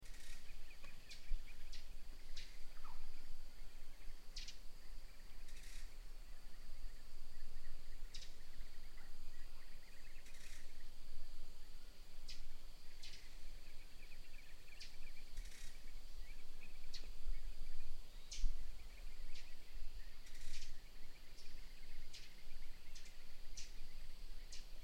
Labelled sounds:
Fulvous-crested Tanager (Tachyphonus surinamus)
- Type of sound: call
- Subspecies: brevipes
- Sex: female
- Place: Yachana forest reserve, 17km SE Loreto, Napo Province, Ecuador
- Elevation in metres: 475
- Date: 2009-08-02 09:20
- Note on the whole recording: natural vocalization, female was wing-flicking and calling while feeding in fruiting tree